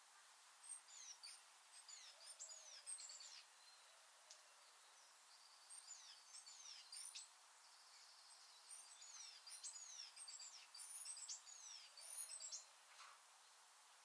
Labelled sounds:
Great Tit (Parus major)
- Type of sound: call, song
- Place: Arnhem, Arnhem, Gelderland, Netherlands
- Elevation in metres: 10
- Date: 2016-03-17 07:32